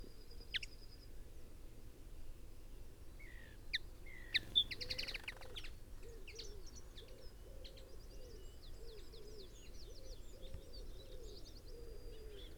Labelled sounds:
Common Linnet (Linaria cannabina)
- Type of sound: call, flight call
- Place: Ryedale District (near Helperthorpe), North Yorkshire, England, United Kingdom
- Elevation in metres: 80
- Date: 2017-07-06 05:17